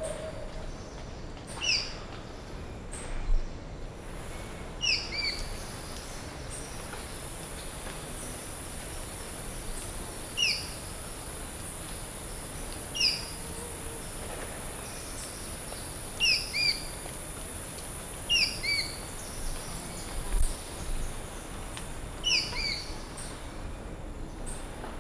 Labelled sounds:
White-flanked Antwren (Myrmotherula axillaris)
- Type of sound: song